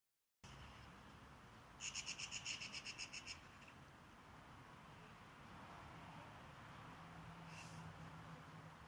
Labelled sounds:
Eurasian Magpie (Pica pica)
- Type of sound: call
- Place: Castel Focognano (Rassina), Provincia di Arezzo, Toscana, Italy
- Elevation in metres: 300
- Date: 2020-05-31 19:00